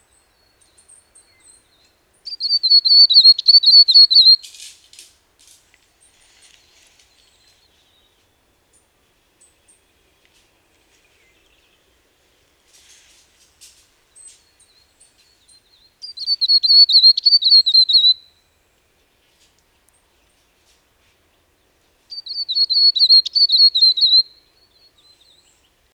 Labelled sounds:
Scarlet Robin (Petroica boodang)
- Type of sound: song